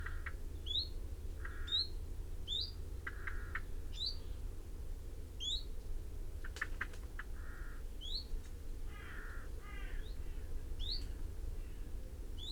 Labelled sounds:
Common Chiffchaff (Phylloscopus collybita)
- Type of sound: call
- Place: Ryedale District (near East Lutton), North Yorkshire, England, United Kingdom
- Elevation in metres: 90
- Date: 2012-09-01 07:13